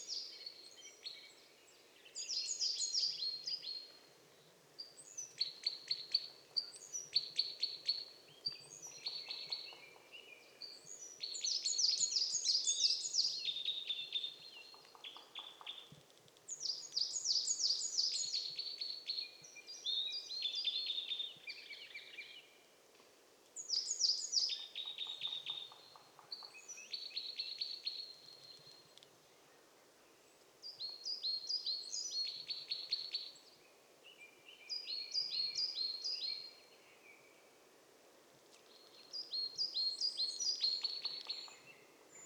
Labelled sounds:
Red Crossbill (Loxia curvirostra)
- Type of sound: song